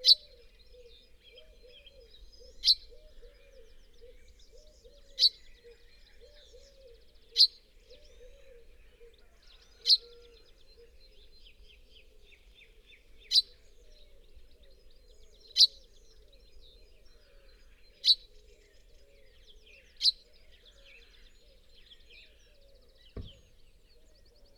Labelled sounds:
Eurasian Tree Sparrow (Passer montanus)
- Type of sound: call